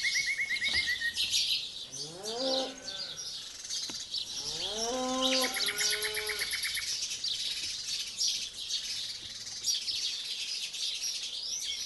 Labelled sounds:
House Sparrow (Passer domesticus)